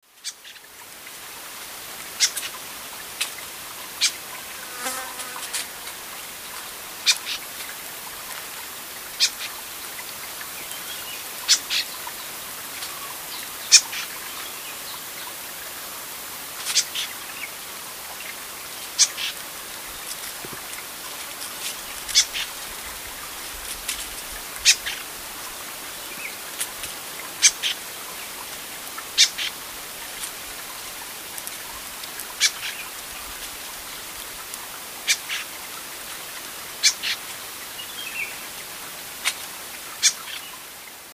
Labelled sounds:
Little Spiderhunter (Arachnothera longirostra)
- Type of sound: call
- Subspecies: longirostra
- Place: Kanaan Devan Hills, Munnar, Kerala, India
- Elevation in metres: 1600
- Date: 2006-02-12
- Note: Bird foraging in bushes in secondary woodland near a plantation. Thanks again to Adesh Shivkar for pointing me in the right direction